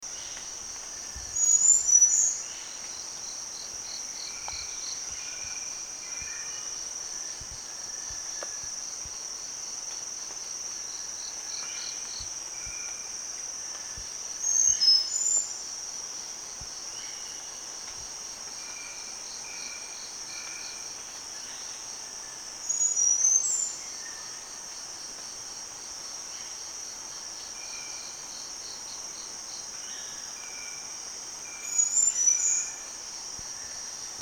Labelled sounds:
Rufous-chested Flycatcher (Ficedula dumetoria)
- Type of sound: song
- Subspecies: muelleri
- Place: Pahang; Deerland, Malaysia
- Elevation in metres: 35
- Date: 2009-11-15 08:30
- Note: Same bird as on XC68308. Calling from fairly dense intact understory near a stream